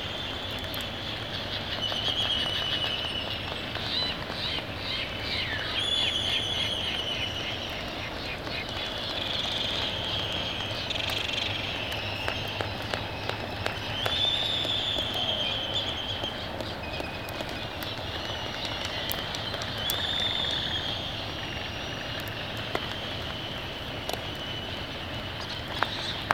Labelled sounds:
Laysan Albatross (Phoebastria immutabilis)